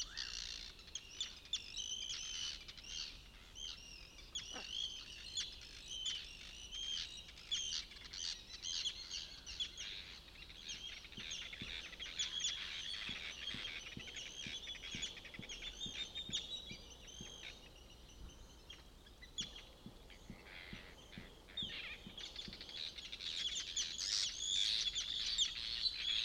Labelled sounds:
Arctic Tern (Sterna paradisaea)